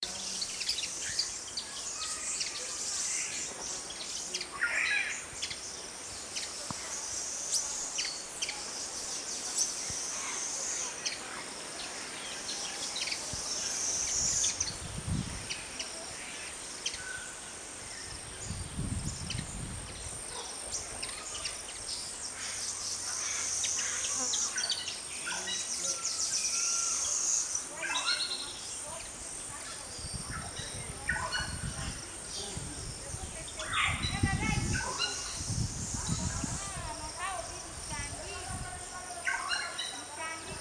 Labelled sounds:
Principe Speirops (Zosterops leucophaeus)
- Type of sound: call
- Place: Santo António, Pagué, Príncipe, Sao Tome
- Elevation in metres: 170
- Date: 2016-07-20 16:50